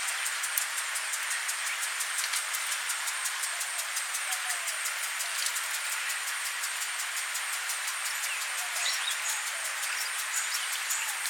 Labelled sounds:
Bronzed Cowbird (Molothrus aeneus)